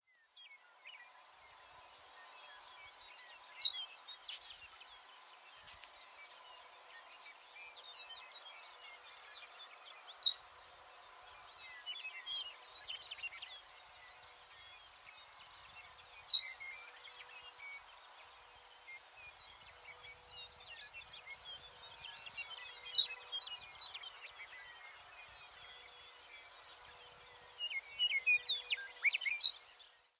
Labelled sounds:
Baird's Sparrow (Centronyx bairdii)
- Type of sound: song
- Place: Judith Gap, Wheatland County, Montana, United States
- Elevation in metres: 1500
- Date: 2019-06-16 05:45
- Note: Mostly clear skies. Amplified and low pass for some wind and distant traffic. Recorded with iPhone 6